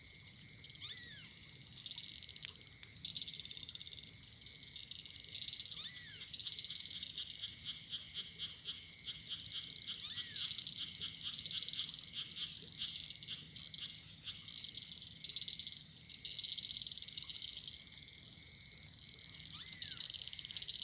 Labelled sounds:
White-browed Crake (Poliolimnas cinereus)
- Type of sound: call
- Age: adult
- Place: Muirhead, City of Darwin, Northern Territory, Australia
- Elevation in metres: 20
- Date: 2022-02-19 05:54